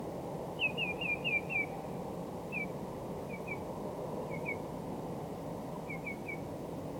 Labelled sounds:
Common Greenshank (Tringa nebularia)
- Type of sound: flight call, nocturnal flight call
- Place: Great Britain (near Meppershall), Central Bedfordshire, England, United Kingdom
- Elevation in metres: 70
- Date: 2019-04-20 23:55